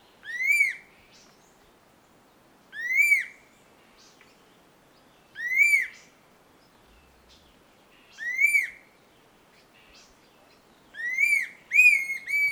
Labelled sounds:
Ochraceous Attila (Attila torridus)